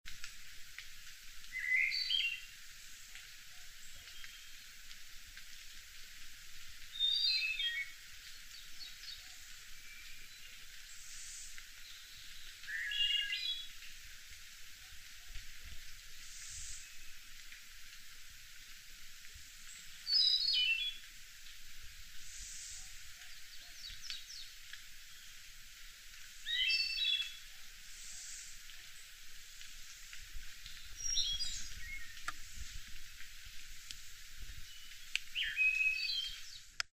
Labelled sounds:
Ruddy-capped Nightingale-Thrush (Catharus frantzii)
- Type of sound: song
- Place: Juayua, Sonsonate, El Salvador
- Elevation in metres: 1800
- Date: 2016-06-27 14:00